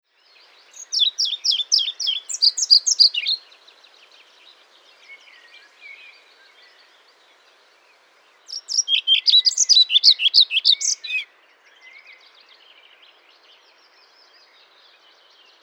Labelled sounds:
European Pied Flycatcher (Ficedula hypoleuca)
- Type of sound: song
- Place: Hammarsudden, Brevik, Västergötland, Sweden
- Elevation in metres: 100
- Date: 2018-05-20 06:41